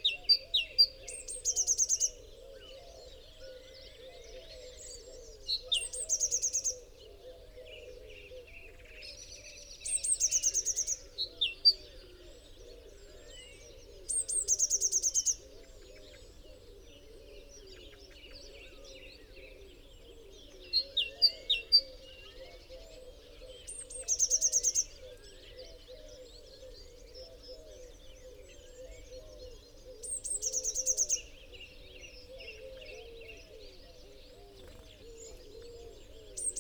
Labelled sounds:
Great Tit (Parus major)
- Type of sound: song